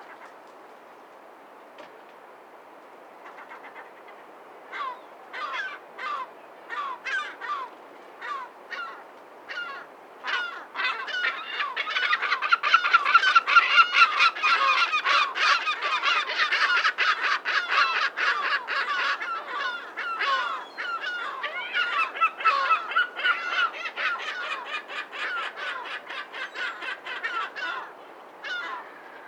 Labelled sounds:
Kelp Gull (Larus dominicanus)
- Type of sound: call